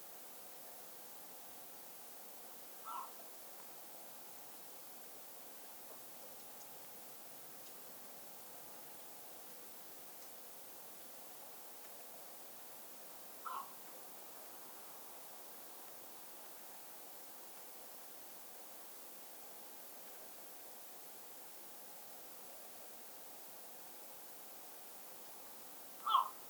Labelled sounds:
Eurasian Bittern (Botaurus stellaris)
- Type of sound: flight call